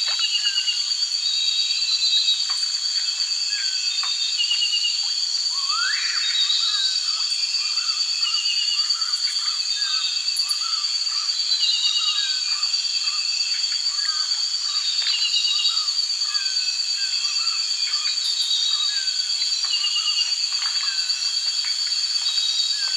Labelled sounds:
Collared Puffbird (Bucco capensis)
- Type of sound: song